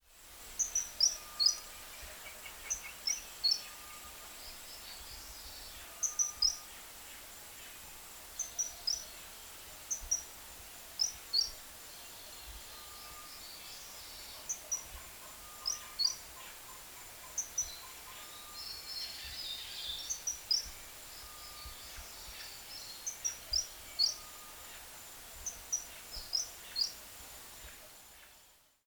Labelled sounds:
Boulder Chat (Pinarornis plumosus)
- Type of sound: call
- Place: NW of Francistown, Botswana
- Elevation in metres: 1100
- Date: 2018-11-21 18:00
- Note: Typical contact call between a pair